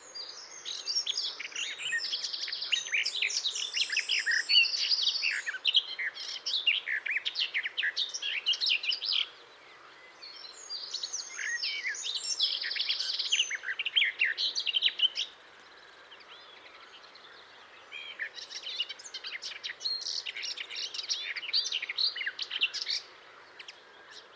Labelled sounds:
Garden Warbler (Sylvia borin)
- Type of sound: song